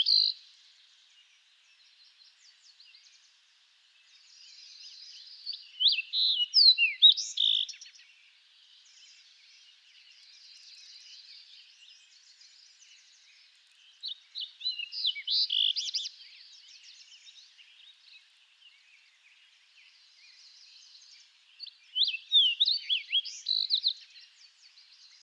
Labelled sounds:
Slate-colored Fox Sparrow (Passerella schistacea)